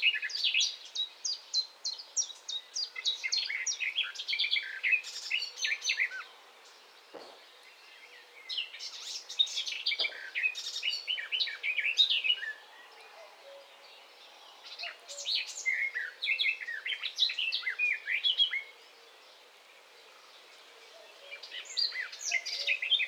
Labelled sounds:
Garden Warbler (Sylvia borin)
- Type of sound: song